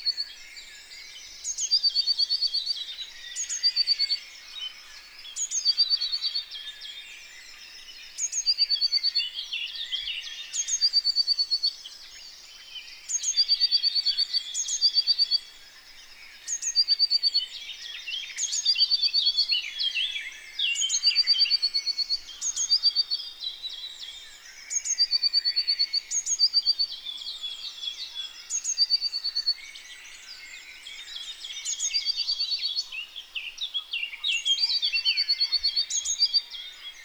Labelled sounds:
Eurasian Blue Tit (Cyanistes caeruleus)